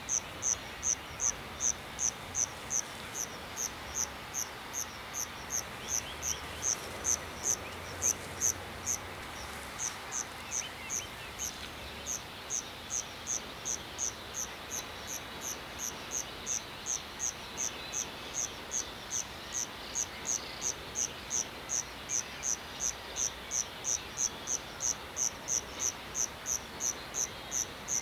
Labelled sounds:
Svercacheta siamensis
- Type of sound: calling song